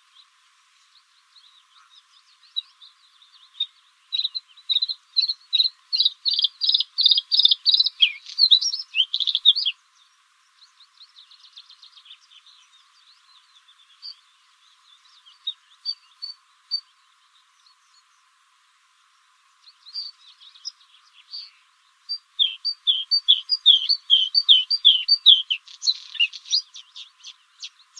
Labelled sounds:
Bluethroat (Luscinia svecica)
- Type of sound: song